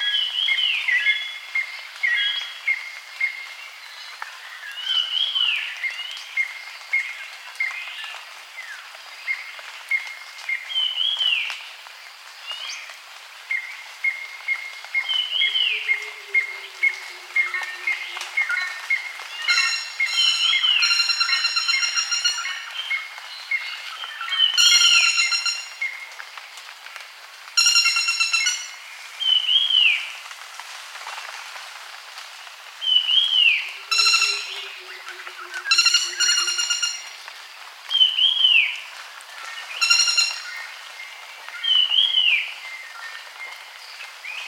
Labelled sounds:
Greater Flameback (Chrysocolaptes guttacristatus)
- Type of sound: song